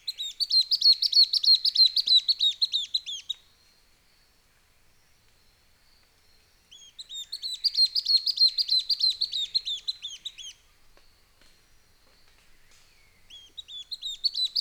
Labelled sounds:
Spot-backed Antbird (Hylophylax naevius)
- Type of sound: song